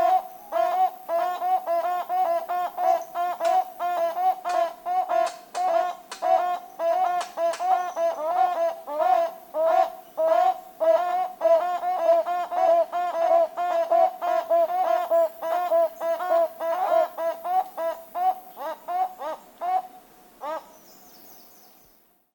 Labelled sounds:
Toucan Barbet (Semnornis ramphastinus)
- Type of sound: chorus